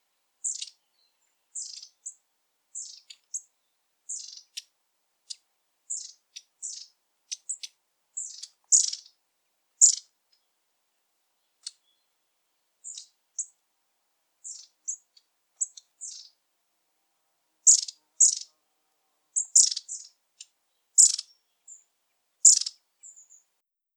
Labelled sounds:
Long-tailed Tit (Aegithalos caudatus)
- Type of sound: call